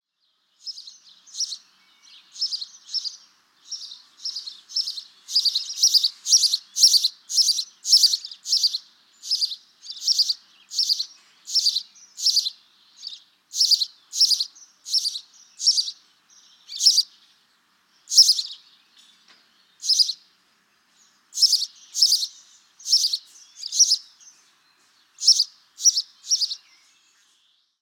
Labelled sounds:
Italian Sparrow (Passer italiae)
- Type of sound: song
- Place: Borgo, Haute-Corse, Corsica, France
- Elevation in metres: 0
- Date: 2021-06-24 11:00